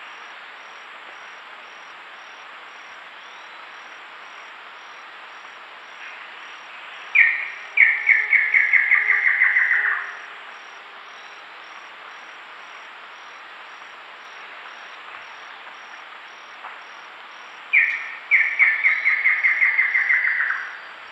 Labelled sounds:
White-lined Antbird (Myrmoborus lophotes)
- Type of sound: song